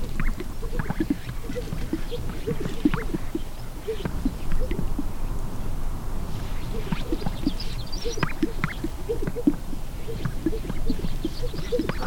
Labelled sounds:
Sage Grouse (Centrocercus urophasianus)
- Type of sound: song